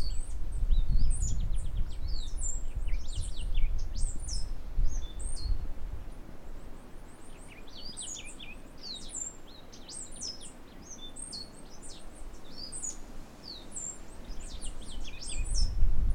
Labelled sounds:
Grey-browed Brushfinch (Arremon assimilis)